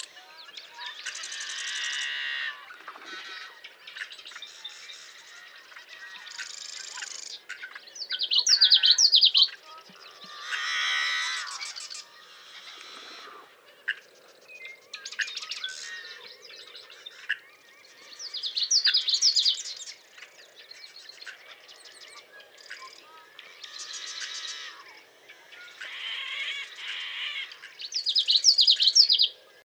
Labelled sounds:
Common Yellowthroat (Geothlypis trichas)
- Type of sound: song